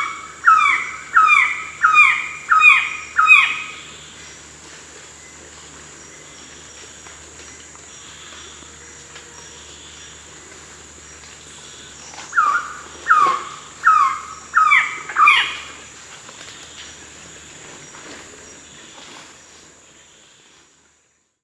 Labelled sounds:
Red-naped Trogon (Harpactes kasumba)
- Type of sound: song